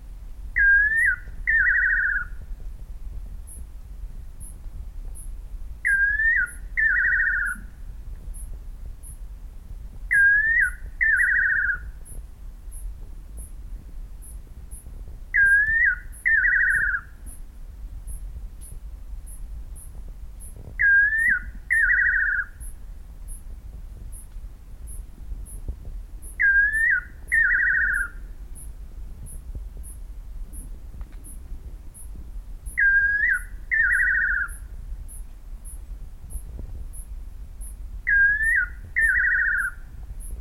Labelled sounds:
Black-shouldered Nightjar (Caprimulgus nigriscapularis)
- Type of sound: song